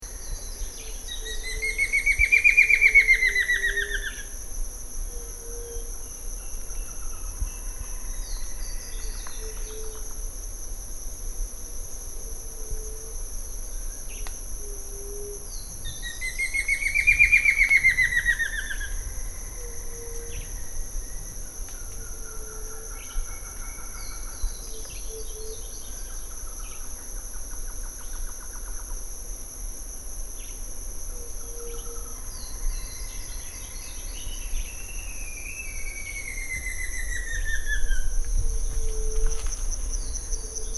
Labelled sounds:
Ivory-billed Woodcreeper (Xiphorhynchus flavigaster)
- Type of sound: song
- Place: Oax, Mex, parque Nacional Huatulco, Mexico
- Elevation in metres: 40
- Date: 2011-05-28